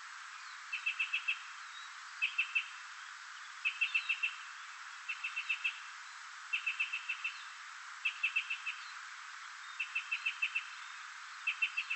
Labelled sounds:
Red Crossbill (Loxia curvirostra)
- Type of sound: call